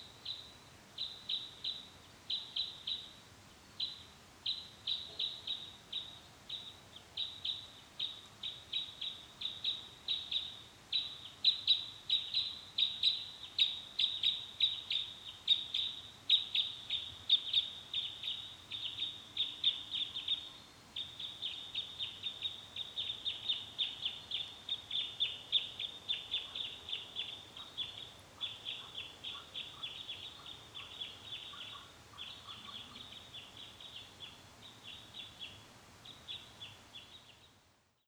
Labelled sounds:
Red Crossbill (Loxia curvirostra)
- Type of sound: flight call